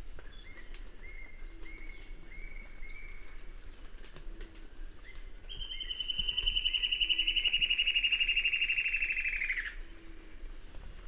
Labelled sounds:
White-browed Antbird (Myrmoborus leucophrys)
- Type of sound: song